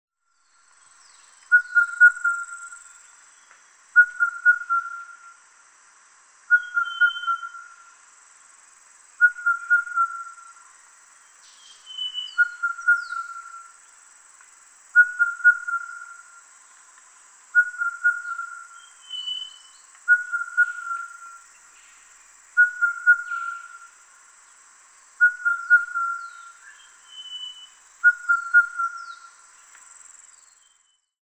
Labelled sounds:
Indian Cuckoo (Cuculus micropterus)
- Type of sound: song
- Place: Deremakot forest reserve, Sabah, Borneo, Malaysia
- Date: 2017-02-09 09:00